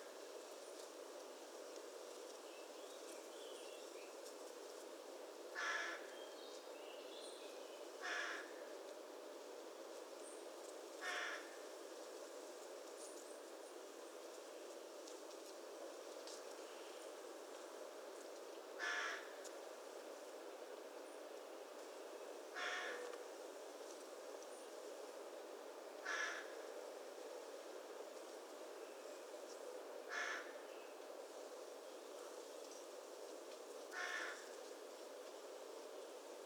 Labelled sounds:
Carrion Crow (Corvus corone)